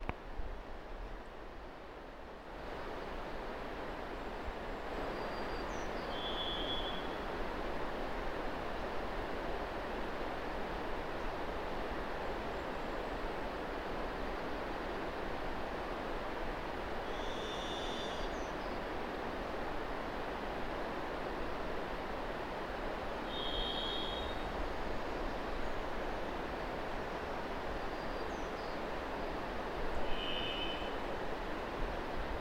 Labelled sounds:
Varied Thrush (Ixoreus naevius)
- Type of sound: song
- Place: Berg Lake Trail (near Mount Robson), Fraser-Fort George, British Columbia, Canada
- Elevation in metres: 850
- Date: 2017-06-05 08:00
- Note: I listen to Varied Thrush and I think I hear a Townsend Warbler, anything more?